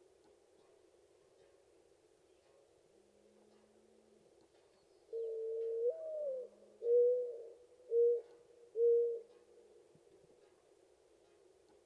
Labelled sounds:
Mourning Dove (Zenaida macroura)
- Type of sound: song